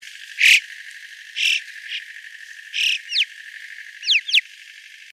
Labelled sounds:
Alpine Chough (Pyrrhocorax graculus)
- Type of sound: call
- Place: Erbezzo, Provincia di Verona, Veneto, Italy
- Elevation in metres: 1600
- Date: 2015-11-29 14:40
- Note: Noise of Generator in the background